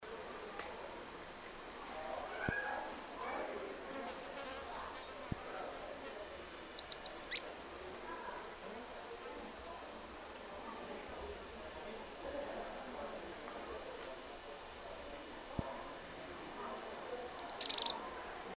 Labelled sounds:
Golden-crowned Kinglet (Regulus satrapa)
- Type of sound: song
- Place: New Found Gap, North Carolina, United States
- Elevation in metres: 1500
- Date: 2013-05-25 10:30